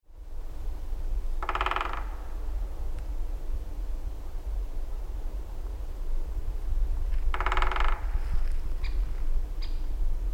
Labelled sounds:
Great Spotted Woodpecker (Dendrocopos major)
- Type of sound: aggression call, call, drumming
- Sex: female, male
- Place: Gmina Lipowiec Kościelny (near Cegielnia Lewicka), mławski, mazowieckie, Poland
- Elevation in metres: 160
- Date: 2017-02-01 09:30
- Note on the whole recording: Recordings (XC351729, XC351730, XC351731, XC352238, XC352369, XC352430, XC352433,XC352434, XC352436, XC352438, XC352439, XC354837, XC354838, XC354839, XC354840, XC354841, XC354842, XC354843) made in the winter territory of Great Spotted Woodpecker pair. Centre of the territory is a group of eight poplars in a coniferous forest (pine and larch) with addition of birches and willows. In poplars two hollows can be found. One male and two-three femals are observed in the territory. One of the females is a territorial female, she is accepted by the male (drumming and defending territory together). The female drums on a dry branch of willow (Salix caprea). After a while calls of three other birds can be heard from different directions. 0:17.1 – from the direction of Great Spotted Woodpecker pair’s territory described before, from the distance of around 150 meters female arrives, calling. 0:18.7 – answer of the drumming female. After some time birds fly away into the woods